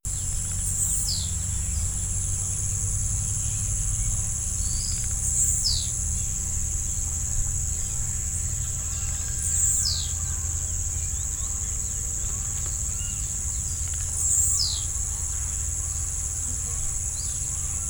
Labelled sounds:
Blue-black Grassquit (Volatinia jacarina)
- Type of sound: song
- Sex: male
- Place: San Francisco Nature Reserve, Torti, Panama
- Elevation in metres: 320
- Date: 2017-06-05 06:53
- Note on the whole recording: Wing flutters can be heard immediately before each song, as the male grassquit jumped up, fluttered, and came back down. Recording was normalized to -3dB